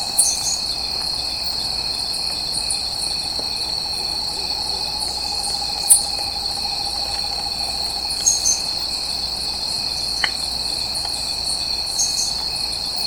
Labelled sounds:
Black-capped Screech Owl (Megascops atricapilla)
- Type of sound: song
- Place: Ruta Nacional 101, Parque Nacional Iguazú, Misiones, Argentina
- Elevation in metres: 220
- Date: 2017-12-18 01:00